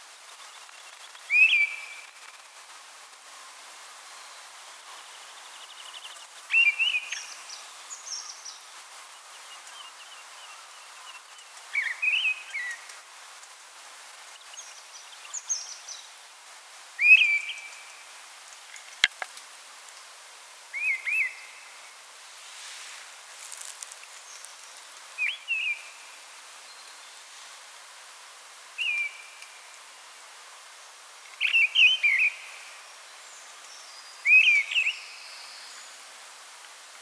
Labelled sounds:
Mistle Thrush (Turdus viscivorus)
- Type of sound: song